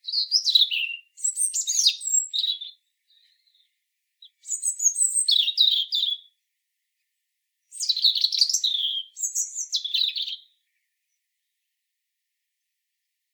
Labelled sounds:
European Robin (Erithacus rubecula)
- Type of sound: song